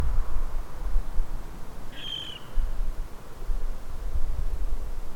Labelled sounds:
Water Rail (Rallus aquaticus)
- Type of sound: nocturnal flight call
- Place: Gorredijk, Opsterland, Friesland, Netherlands
- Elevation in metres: 0
- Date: 2022-03-29 22:00
- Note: Sounds familiar and seems like a wader.. Suggestions?